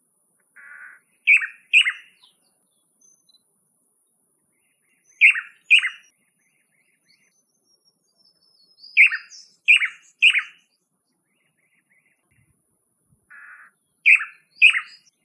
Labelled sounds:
Blue Manakin (Chiroxiphia caudata)
- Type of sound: call
- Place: Biritiba-Mirim, São Paulo, Brazil
- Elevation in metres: 800
- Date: 2019-01-13 10:30